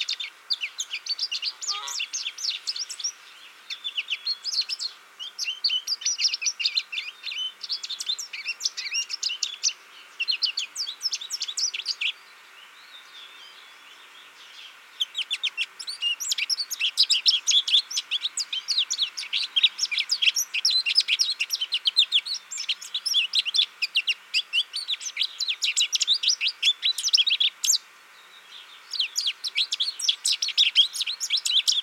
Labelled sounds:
American Goldfinch (Spinus tristis)
- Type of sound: song